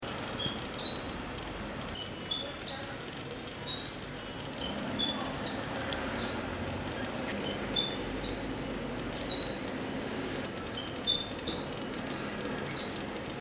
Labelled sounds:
Philippine Pied Fantail (Rhipidura nigritorquis)
- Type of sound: call, song
- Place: Philippines
- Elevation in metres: 20
- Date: 2014-07-10 06:30
- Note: Hello all! I uploaded this bird song some days ago. I was able to record its call again this morning. It doesn't last long though. Sorry about that: he wouldn't sing anymore! It's quite interesting to notice that it is quite an "early bird". Hope this new recording helps a bit more. Thanks Chris